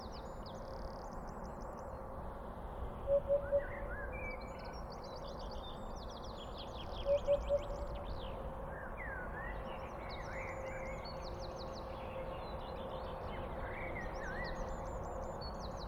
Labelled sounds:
Eurasian Hoopoe (Upupa epops)
- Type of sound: song
- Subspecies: epops
- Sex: male
- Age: adult
- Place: Lanžhot, Břeclav District, South Moravian Region, Czech Republic
- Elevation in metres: 150
- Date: 2023-05-18 11:53
- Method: in the hand
- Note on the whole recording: It was cloudy and light rain, 10°C. My third Eurasian Hoopoe in a year. He was sitting on the branch of an old oak above me